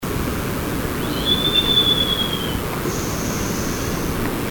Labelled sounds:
Slaty-crowned Antpitta (Grallaricula nana)
- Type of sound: song
- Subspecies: nana
- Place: Sucumbíos: 3 km E Santa Bárbara, Ecuador
- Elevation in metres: 2700
- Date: 1991-09-20